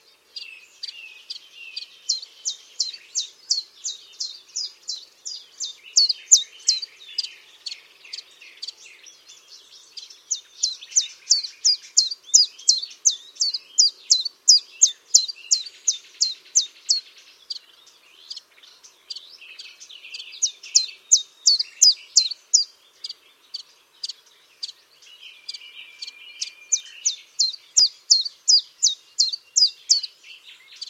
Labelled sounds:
Common Chiffchaff (Phylloscopus collybita)
- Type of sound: song
- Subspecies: collybita
- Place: Chabons, France
- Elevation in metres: 500
- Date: 2001-05-20 10:00